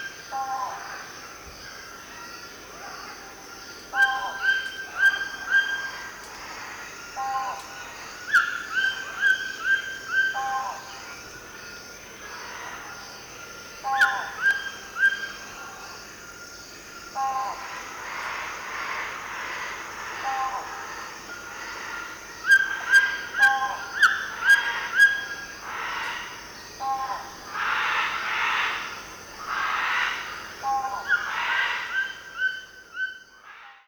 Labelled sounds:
Broad-billed Motmot (Electron platyrhynchum)
- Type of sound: song